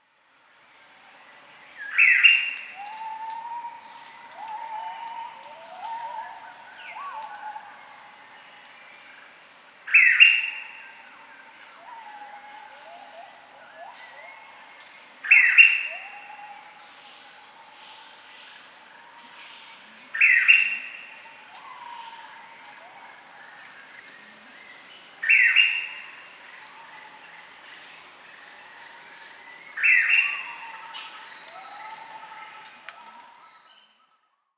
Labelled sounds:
Blue Pitta (Hydrornis cyaneus)
- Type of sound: song
- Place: near Pha Kluay Mai Campground, Khao Yai National Park, Nakhon Ratchasima, Thailand
- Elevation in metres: 700
- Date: 2016-04-26 08:30